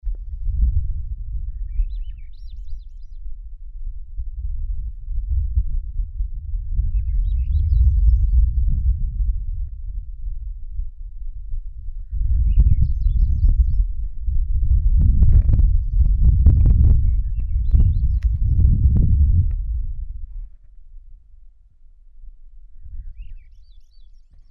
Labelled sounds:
Swainson's Thrush (Catharus ustulatus)
- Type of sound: song
- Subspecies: swainsoni
- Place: Happy Valley-Goose Bay, Division No. 10, Newfoundland and Labrador, Canada
- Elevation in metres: 170
- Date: 2015-06-27 05:00
- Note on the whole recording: This is the first recording of this species from Labrador in the xeno-canto archive